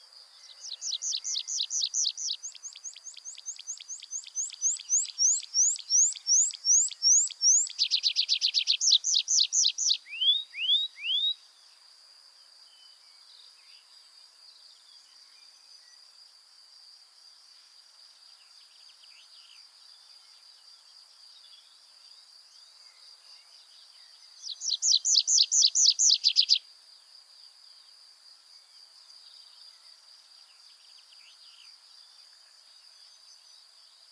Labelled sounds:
Tree Pipit (Anthus trivialis)